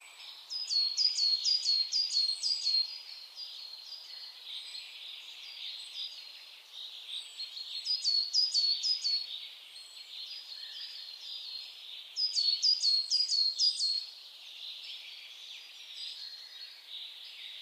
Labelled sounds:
Coal Tit (Periparus ater)
- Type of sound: song
- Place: Ostholstein (near Ahrensbök), Schleswig-Holstein, Germany
- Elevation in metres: 40
- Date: 2015-06-01 09:19
- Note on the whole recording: highpass and noisefilter used